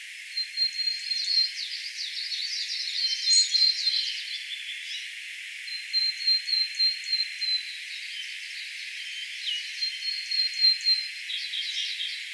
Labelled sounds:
Willow Tit (Poecile montanus)
- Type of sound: song
- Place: Rechka Mishiha village at Baikal Ringing Station, Tankhoy, Irkutsk, Russian Federation
- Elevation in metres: 461
- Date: 2018-06-01 04:36